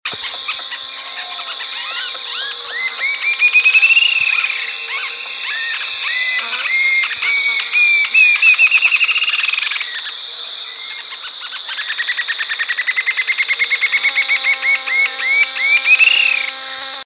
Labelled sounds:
Bluish-fronted Jacamar (Galbula cyanescens)
- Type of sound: song
- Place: Quebrada Upaquihua, Peru
- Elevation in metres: 300
- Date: 2010-12-28